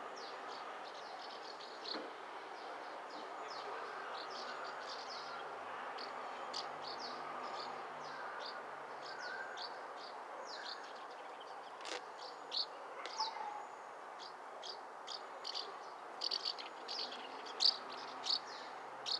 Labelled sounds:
Common House Martin (Delichon urbicum)
- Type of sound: flight call